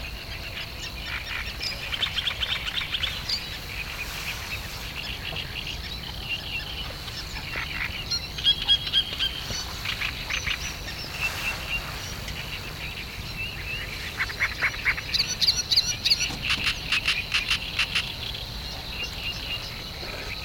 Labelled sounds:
Great Reed Warbler (Acrocephalus arundinaceus)
- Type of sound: song
- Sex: male
- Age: adult
- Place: Struga, Sveti Đurđ, Općina Sveti Đurđ, Varaždin County, Croatia
- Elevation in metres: 150
- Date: 2022-04-30 06:15